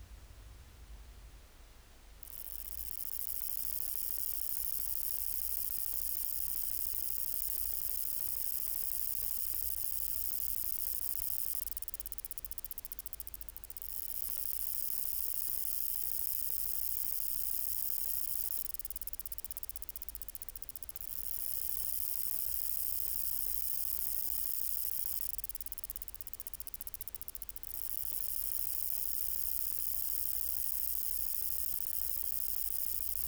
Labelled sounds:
Eurasian meadow katydid (Conocephalus dorsalis)
- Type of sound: calling song